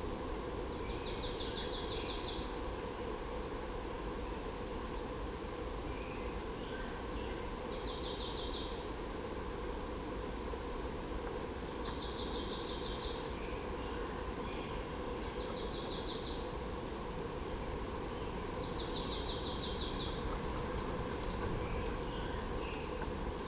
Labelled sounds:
Marsh Tit (Poecile palustris)
- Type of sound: song